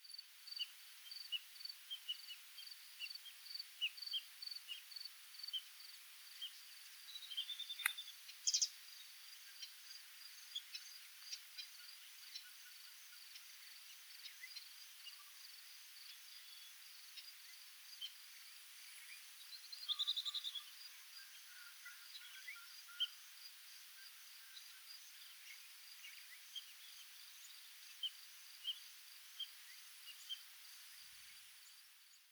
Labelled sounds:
Senegal Eremomela (Eremomela pusilla)
- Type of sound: call
- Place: Simal, Fatick, Senegal
- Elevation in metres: 5
- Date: 2016-01-02 08:30